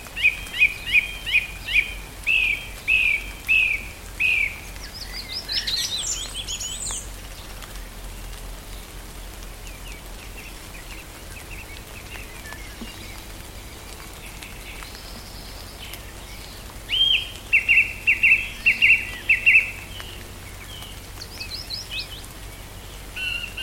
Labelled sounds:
Song Thrush (Turdus philomelos)
- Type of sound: song